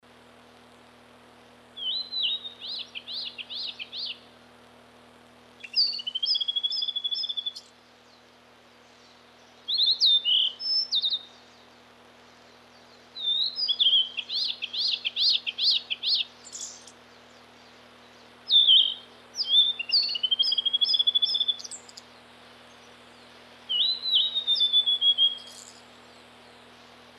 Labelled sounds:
Blue-and-white Flycatcher (Cyanoptila cyanomelana)
- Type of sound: song
- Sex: male
- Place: Bychikha, Khabarovsky District, Khabarovsk Krai, Russian Federation
- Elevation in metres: 80
- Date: 1994-05-21 14:00